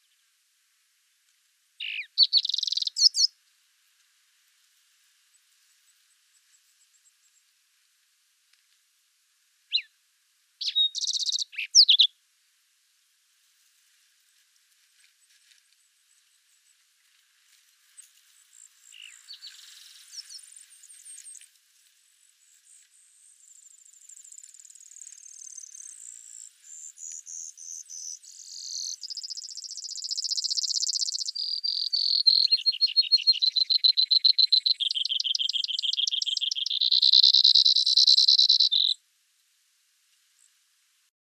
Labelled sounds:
Brewer's Sparrow (Spizella breweri)
- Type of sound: song